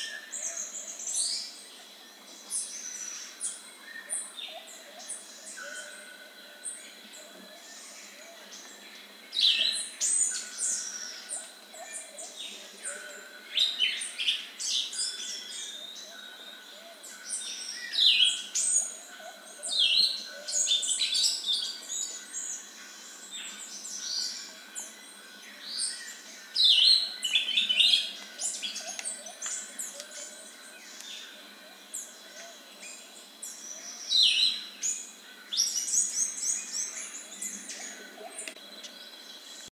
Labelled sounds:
Yellow-legged Thrush (Turdus flavipes)
- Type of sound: song